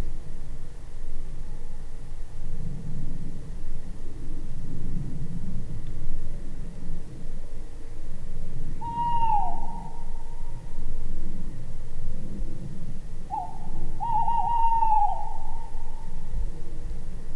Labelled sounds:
Tawny Owl (Strix aluco)
- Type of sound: song